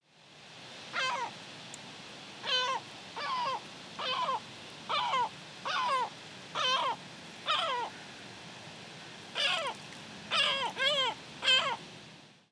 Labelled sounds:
Yellow-legged Gull (Larus michahellis)
- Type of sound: flight call
- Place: Lisle-sur-Tarn, Tarn, Occitanie, France
- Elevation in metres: 130
- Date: 2020-07-02 10:50